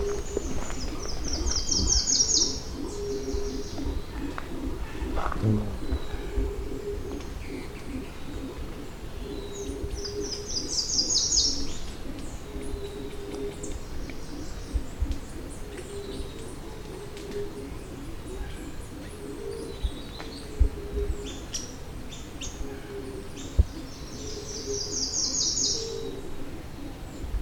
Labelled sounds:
Slate-throated Whitestart (Myioborus miniatus)
- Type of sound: song
- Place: San Lorenzo road, Santa Marta mountains, Magdalena, Colombia
- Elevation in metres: 2200
- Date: 2016-04-05 09:00